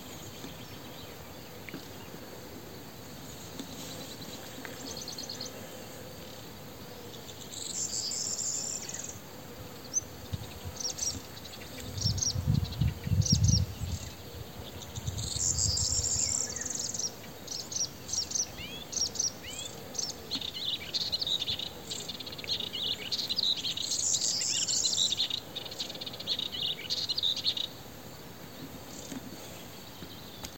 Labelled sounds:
Melodious Warbler (Hippolais polyglotta)
- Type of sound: song